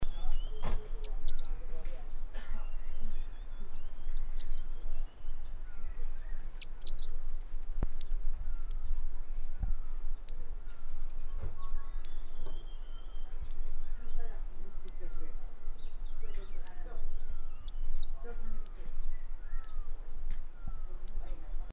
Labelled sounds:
Grey-sided Bush Warbler (Cettia brunnifrons)
- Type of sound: call, song
- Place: Eaglenest Wildlife Sanctuary, Arunachal Pradesh, India
- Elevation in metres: 2150
- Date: 2011-04-22 18:00